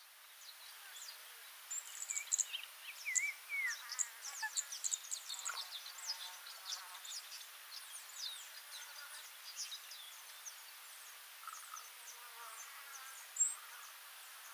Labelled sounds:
Northern Red Bishop (Euplectes franciscanus)
- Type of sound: song
- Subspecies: franciscanus
- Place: Les Trois Marigots, Saint-Louis, Senegal
- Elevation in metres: 0
- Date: 2018-10-03 15:00
- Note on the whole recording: Mainly calling at start and end (00:42) of recording